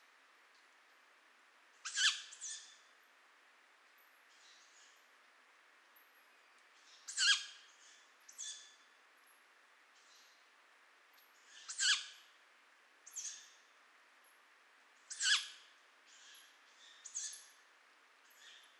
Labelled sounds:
Tawny Owl (Strix aluco)
- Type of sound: begging call